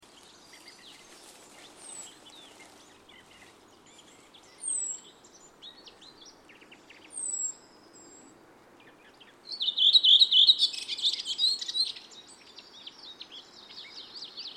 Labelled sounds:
Redwing (Turdus iliacus)
- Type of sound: song
- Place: Vallentuna, Stockholms län, Sweden
- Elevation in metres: 50
- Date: 2016-05-04 00:00
- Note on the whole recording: SNR 55dB(ISO/ITU). Obs på Artportalen